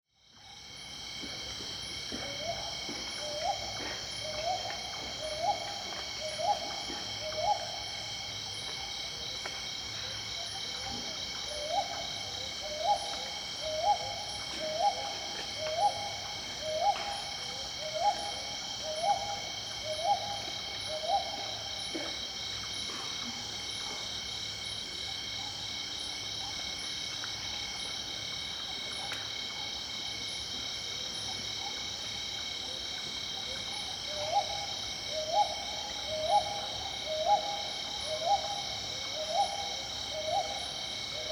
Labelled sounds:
Brown Hawk-Owl (Ninox scutulata)
- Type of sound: song
- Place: Bardiya National Park, Bardiya, Lumbini Province, Nepal
- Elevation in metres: 170
- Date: 2023-02-26 21:00